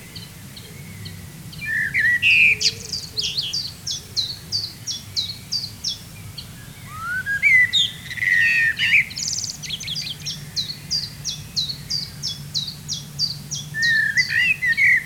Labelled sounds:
Common Blackbird (Turdus merula)
- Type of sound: song